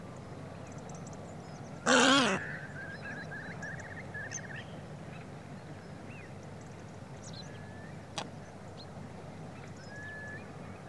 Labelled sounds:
Little Egret (Egretta garzetta)
- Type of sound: flight call
- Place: Derrynafinnia, County Cork, Ireland
- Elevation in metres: 0
- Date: 2022-10-11 07:30